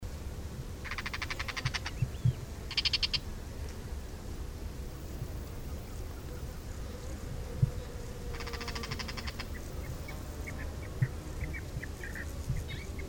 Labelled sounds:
Woodchat Shrike (Lanius senator)
- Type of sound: begging call, call
- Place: Aguaviva de la Vega, Soria, Castilla y León, Spain
- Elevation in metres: 950
- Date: 2020-08-09 09:00